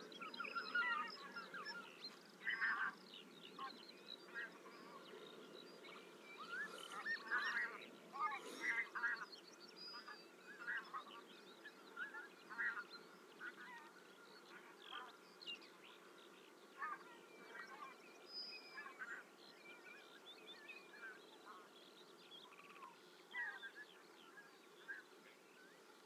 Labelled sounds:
Tundra Bean Goose (Anser serrirostris)
- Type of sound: flight call